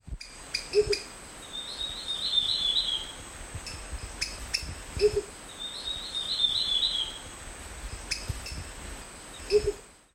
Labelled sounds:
Ferruginous-backed Antbird (Myrmoderus ferrugineus)
- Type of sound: song
- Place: Rio Grande forest reserve, Bolívar, Venezuela
- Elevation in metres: 160
- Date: 2015-02-05 11:00